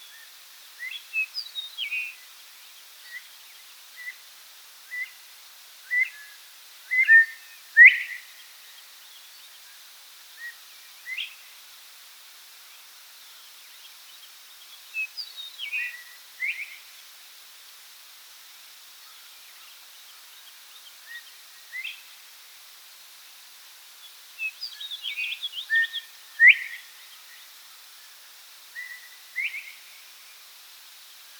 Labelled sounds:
Northern Bobwhite (Colinus virginianus)
- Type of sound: song